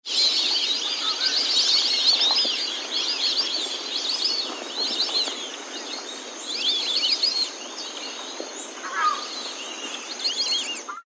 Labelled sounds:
White-faced Whistling Duck (Dendrocygna viduata)
- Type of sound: flight call
- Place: La Verde, Estancia El Cutal, Beni Department, Bolivia
- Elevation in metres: 140
- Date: 2016-09-02 18:00
- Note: Flight calls from a large flock (>100 birds) as they flew over a shallow lake at dusk